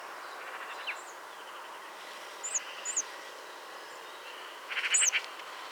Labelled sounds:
Hawfinch (Coccothraustes coccothraustes)
- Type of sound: flight call
- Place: Gif-sur-Yvette, Essonne, Île-de-France, France
- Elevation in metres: 70
- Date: 2017-10-18 08:00